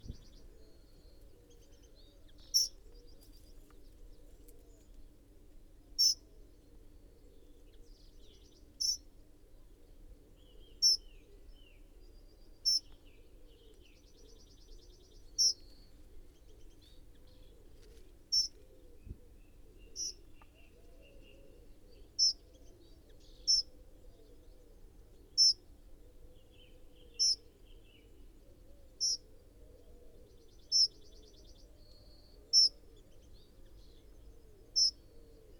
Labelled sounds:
Dunnock (Prunella modularis)
- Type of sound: call
- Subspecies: modularis
- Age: adult
- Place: Ryedale District, (near Helperthorpe), North Yorkshire, England, United Kingdom
- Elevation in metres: 80
- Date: 2020-07-22 06:42